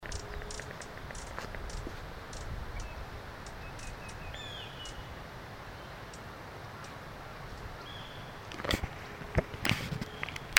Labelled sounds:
Honduran Emerald (Amazilia luciae)
- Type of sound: call
- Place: Rio Grande, Lempira, Honduras
- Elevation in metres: 800
- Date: 2016-04-10 08:30